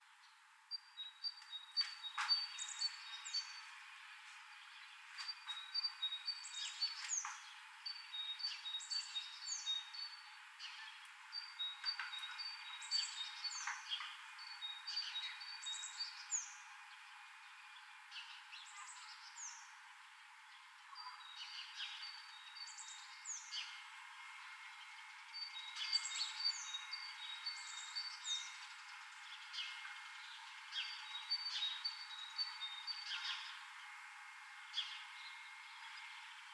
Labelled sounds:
Great Tit (Parus major)
- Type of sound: call
- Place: Bobingen / Schwettinger -in Bayern, Germany
- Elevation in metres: 516
- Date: 2021-02-04